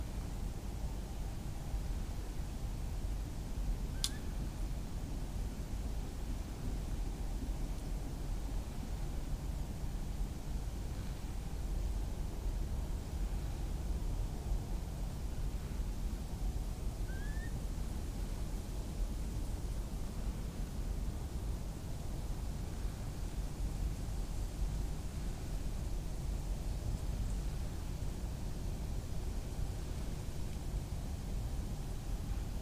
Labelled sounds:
Eurasian Curlew (Numenius arquata)
- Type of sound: nocturnal flight call
- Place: Saint-Avertin, Indre-et-Loire, Centre-Val de Loire, France
- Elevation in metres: 80
- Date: 2020-07-13 04:43